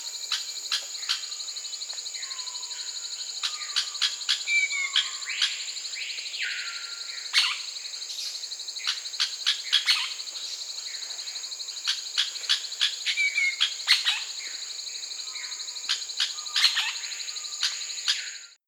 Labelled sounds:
Red-crowned Ant Tanager (Habia rubica)
- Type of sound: call
- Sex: male
- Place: Reserva Natural Palmarí, Rio Javarí, AM, Brazil
- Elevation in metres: 80
- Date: 2018-09-06 10:00